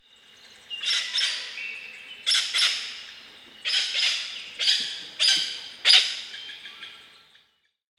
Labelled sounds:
Australian King Parrot (Alisterus scapularis)
- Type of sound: flight call
- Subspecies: scapularis
- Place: Dharug National Park (near Gunderman), New South Wales, Australia
- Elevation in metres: 220
- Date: 2013-11-23 09:00